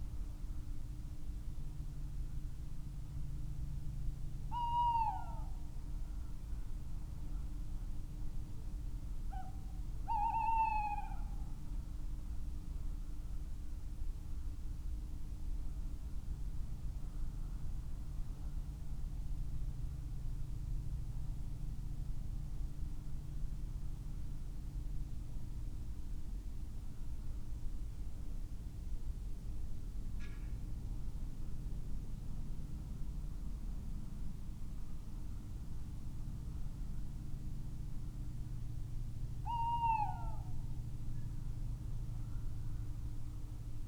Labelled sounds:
Tawny Owl (Strix aluco)
- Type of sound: call, song
- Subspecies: aluco
- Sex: male
- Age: adult
- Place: Ryedale District (near Helperthorpe), North Yorkshire, England, United Kingdom
- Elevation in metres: 70
- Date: 2023-01-16 22:39
- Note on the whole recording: Tawny owl call ... unattended time edited extended recording ... background noise